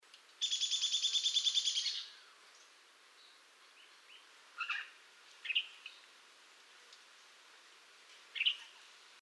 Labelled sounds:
Ladder-backed Woodpecker (Dryobates scalaris)
- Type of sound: call
- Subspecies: sinaloensis
- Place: REMM-- El Chalate Grande, Sonora, MX, Mexico
- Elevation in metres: 600
- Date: 2016-03-23 10:26
- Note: Arroyo Palmarito